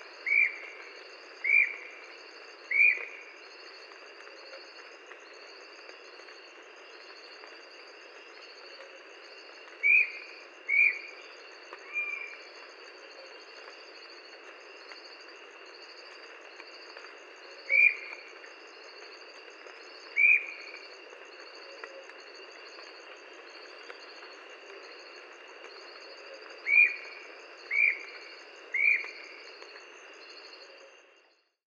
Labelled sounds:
White-fronted Manakin (Lepidothrix serena)
- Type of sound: song